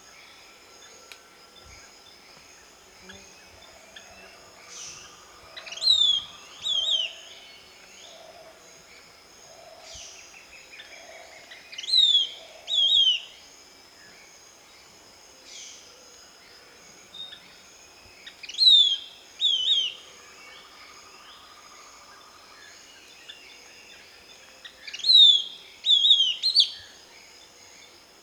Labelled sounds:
Ringed Antpipit (Corythopis torquatus)
- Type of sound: song